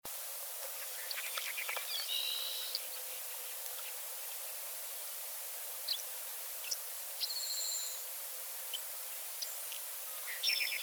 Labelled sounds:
Saltmarsh Sparrow (Ammospiza caudacuta)
- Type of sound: song
- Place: Jake's Landing, Cape May Co., NJ, United States
- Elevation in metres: 2
- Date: 1997-05-23 19:10
- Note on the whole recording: Natural song in salt marsh. Singing from taller grass along channels, occasionally in flight